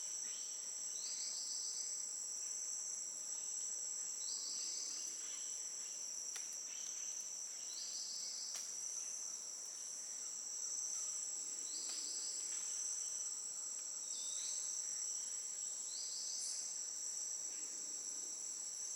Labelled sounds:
White-lored Tyrannulet (Ornithion inerme)
- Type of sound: song
- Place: Cabo Frio, Amazonas, Brazil
- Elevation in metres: 140
- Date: 2018-06-30 08:22